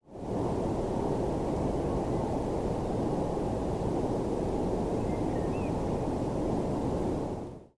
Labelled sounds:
Ural Owl (Strix uralensis)
- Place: Uppland, Sweden
- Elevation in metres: 30
- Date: 2022-04-11 04:32